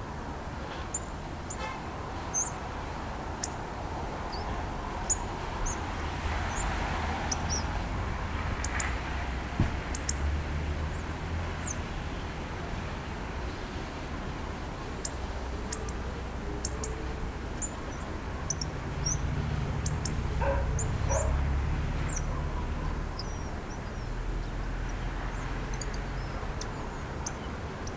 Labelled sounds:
Hawfinch (Coccothraustes coccothraustes)
- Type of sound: song